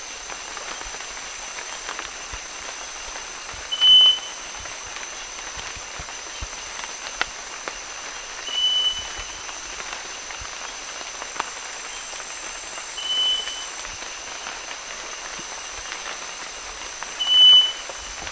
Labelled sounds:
Blackcap Illadopsis (Illadopsis cleaveri)
- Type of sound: song